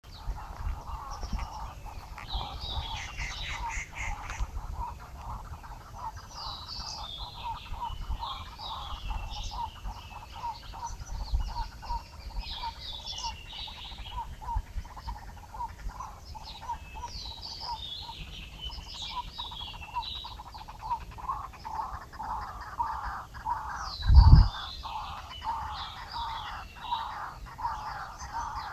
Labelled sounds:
White-breasted Waterhen (Amaurornis phoenicurus)
- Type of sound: Duet, song
- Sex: female, male
- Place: Jhankholi, Chitwan, Nepal
- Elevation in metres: 200
- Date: 2017-04-04 06:11